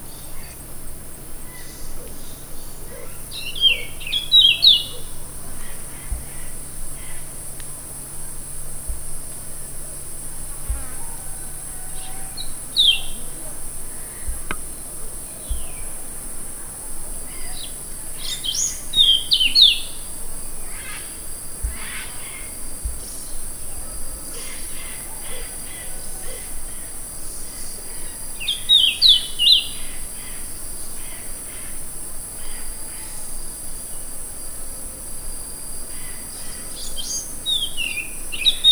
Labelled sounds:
Yellow-throated White-eye (Zosterops metcalfii)
- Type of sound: call
- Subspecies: metcalfii
- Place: Isabel - above Buala village, Solomon Islands
- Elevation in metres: 240
- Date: 2015-09-21 16:42